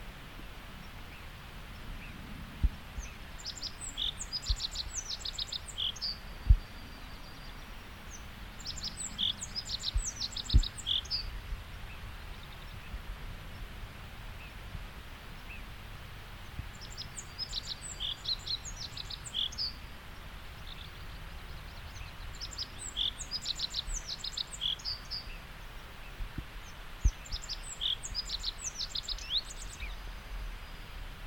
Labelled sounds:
Rock Bunting (Emberiza cia)
- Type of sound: song